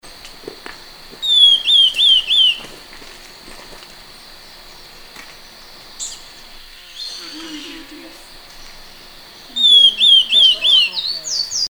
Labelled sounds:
Chestnut-crowned Becard (Pachyramphus castaneus)
- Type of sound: canto
- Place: PE Intervales, Ribeirao Grande, São Paulo, Brazil
- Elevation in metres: 950
- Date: 2016-05-17 06:45
- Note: remarks:Fotografia do indíviduo gravado; habitat:Mata Atlântica - altitude; recorder:Sony PCM-M10; microphone:Sennheiser ME-066; volume setting:7.; weather:Nublado